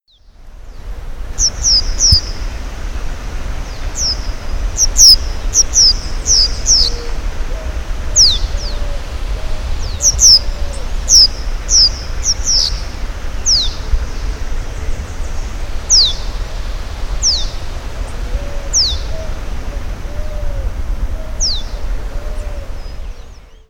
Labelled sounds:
Blue-and-white Swallow (Notiochelidon cyanoleuca)
- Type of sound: call, song
- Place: Fazenda Montanhas do Japí, Serra do Japí, Jundiai, São Paulo State, Brazil
- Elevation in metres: 900
- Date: 2007-09-27 08:00